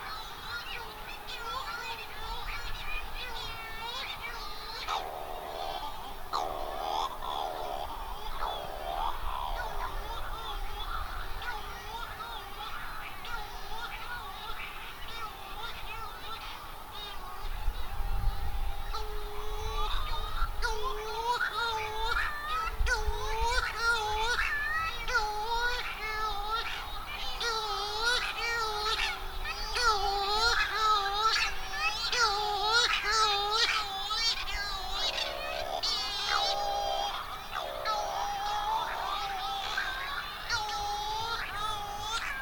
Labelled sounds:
Scopoli's Shearwater (Calonectris diomedea)
- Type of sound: song